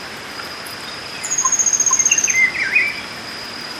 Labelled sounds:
White-wedged Piculet (Picumnus albosquamatus)
- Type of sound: song
- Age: adult
- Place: Aparecida de Goiânia, Goiás - Serra das areias, Brazil
- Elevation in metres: 1000
- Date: 2020-12-23 8:29